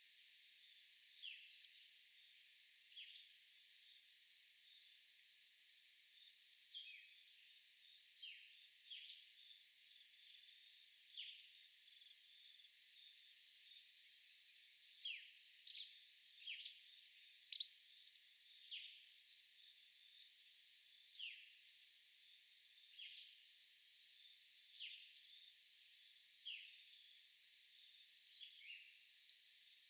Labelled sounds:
Buff-breasted Flycatcher (Empidonax fulvifrons)